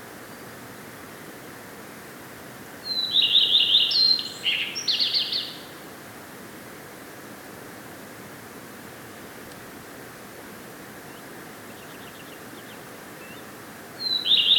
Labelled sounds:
Common Redstart (Phoenicurus phoenicurus)
- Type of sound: song